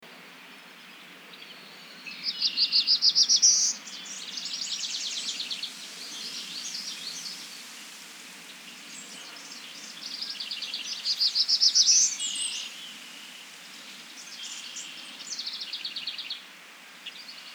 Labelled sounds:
Black-throated Blue Warbler (Setophaga caerulescens)
- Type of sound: call, song
- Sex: male
- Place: Montrose Point Bird Sanctuary, Chicago, Cook County, Illinois, United States
- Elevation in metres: 180
- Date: 2017-05-20 07:43